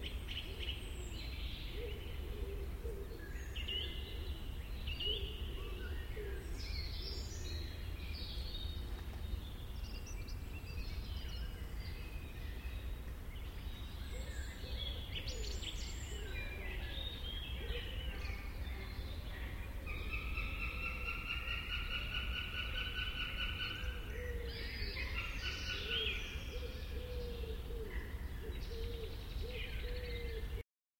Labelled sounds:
Northern Goshawk (Accipiter gentilis)
- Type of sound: call